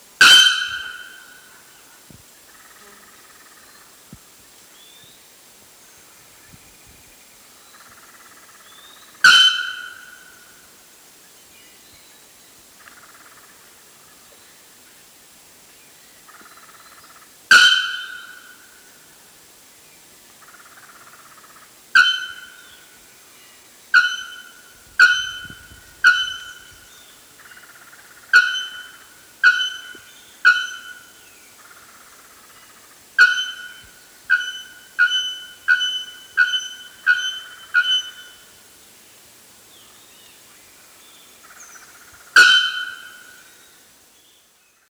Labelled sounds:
Bare-throated Bellbird (Procnias nudicollis)
- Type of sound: song